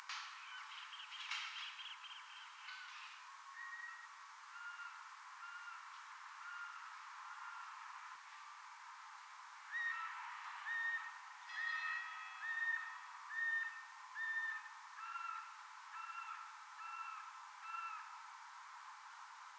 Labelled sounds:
Great Spotted Cuckoo (Clamator glandarius)
- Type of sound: nocturnal flight call
- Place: Osona (near Prats de Lluçanès), Barcelona, Catalunya, Spain
- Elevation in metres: 700
- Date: 2022-02-17 22:30